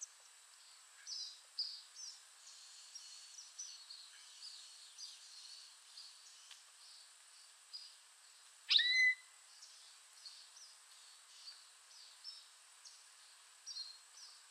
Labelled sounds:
Hooded Oriole (Icterus cucullatus)